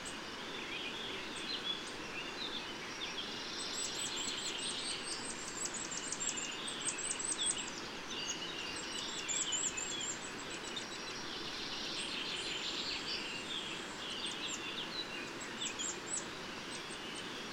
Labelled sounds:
Eurasian Nuthatch (Sitta europaea)
- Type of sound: call